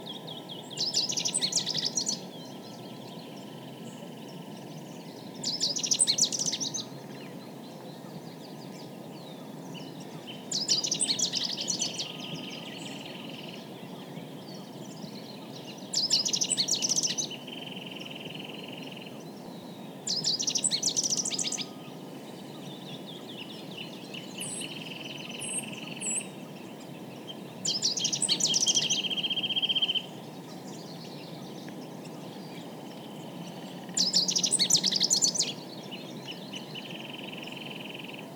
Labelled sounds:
Rufous-crowned Sparrow (Aimophila ruficeps)